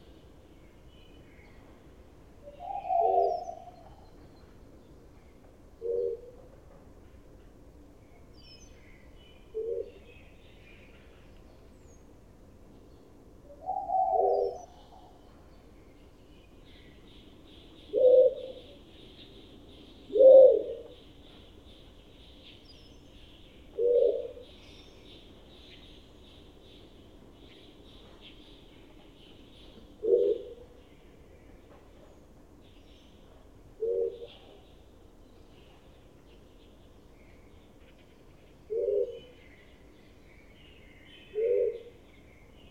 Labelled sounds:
Spotted Dove (Spilopelia chinensis)